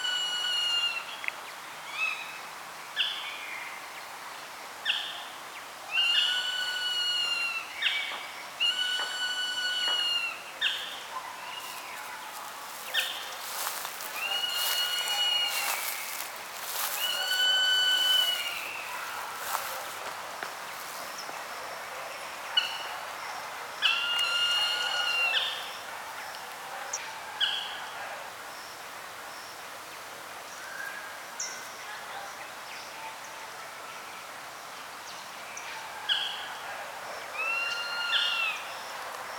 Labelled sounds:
Black Sparrowhawk (Accipiter melanoleucus)
- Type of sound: call
- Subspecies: melanoleucus
- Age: juvenile
- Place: Near Kabete Springs, Lower Kabete, Nairobi County, Kenya
- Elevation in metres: 1800
- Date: 2022-07-19 17:02
- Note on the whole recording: Wooded garden on edge of remnant forest. Bird perched mid-tree. One of two immature birds which frequent the garden. Recording amplified and high pass filter applied to reduce background noise using Audacity